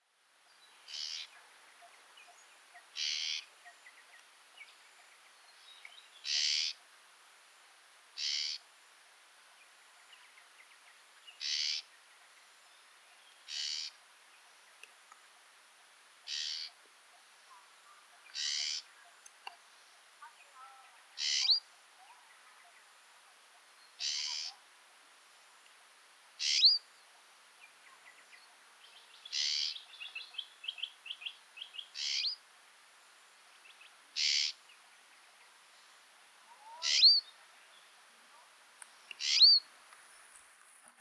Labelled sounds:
Grey Bush Chat (Saxicola ferreus)
- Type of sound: call
- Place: Ban Khounkeo, Phou Hin Poun NPA, Khammouane, Laos
- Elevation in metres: 220
- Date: 2020-11-21 08:15